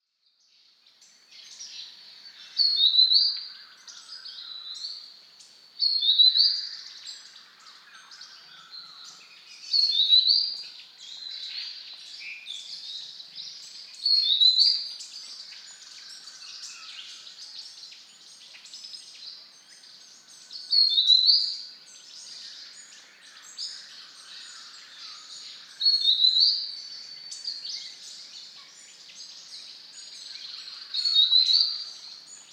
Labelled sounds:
Grey-headed Canary-flycatcher (Culicicapa ceylonensis)
- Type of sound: song
- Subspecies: calochrysea
- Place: Phu Khieo Wildlife Sanctuary, Thailand
- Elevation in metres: 850
- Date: 2017-12-06 09:00